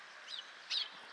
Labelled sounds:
Spanish Sparrow (Passer hispaniolensis)
- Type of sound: alarm call, call
- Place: Pianottoli-Caldarello, Corse-du-Sud, Corse, France
- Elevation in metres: 80
- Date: 2019-04-08 14:30